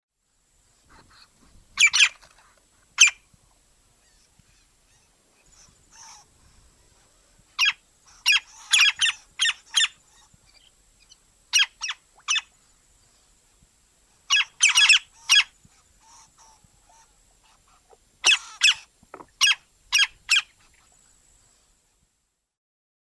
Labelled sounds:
Campo Flicker (Colaptes campestris)
- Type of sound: call
- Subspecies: campestroides
- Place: Estancia El Potrero, Gualeguaychu, Entre Rios, Argentina
- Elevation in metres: 49